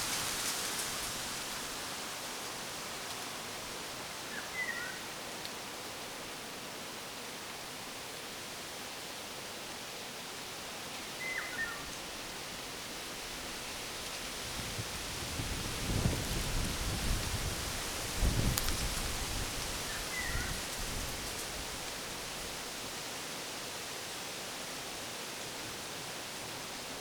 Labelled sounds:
Eurasian Golden Oriole (Oriolus oriolus)
- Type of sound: song